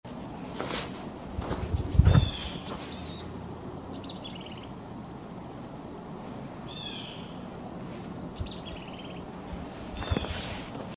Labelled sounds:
Boreal Chickadee (Poecile hudsonicus)
- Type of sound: call, song
- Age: adult
- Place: Timmins, Cochrane District, Ontario, Canada
- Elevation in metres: 300
- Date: 2021-01-15 10:30
- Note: Unmodified recording. Low quality. Habitat: Boreal forest, mostly thick black spruce habitat, with occasional poplar, balsam and jack pines